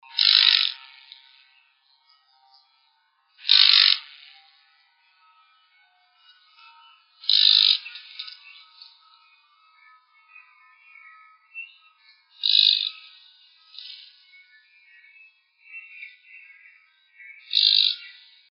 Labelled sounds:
Blyth's Reed Warbler (Acrocephalus dumetorum)
- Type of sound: alarm call
- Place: Våbäck, Säter Municipality, Dalarnas län, Sweden
- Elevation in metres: 120
- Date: 2017-07-24 20:00